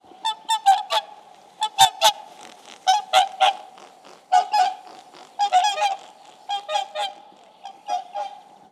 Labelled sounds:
Whooper Swan (Cygnus cygnus)
- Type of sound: flight call
- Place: Baggböle, Umeå, Västerbottens län, Sweden
- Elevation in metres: 10
- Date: 2017-04-23 09:00